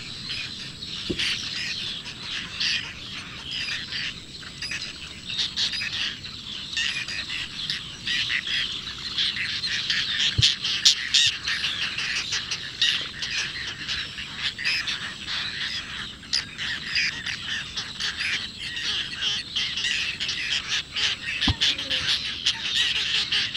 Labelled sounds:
Whiskered Tern (Chlidonias hybrida)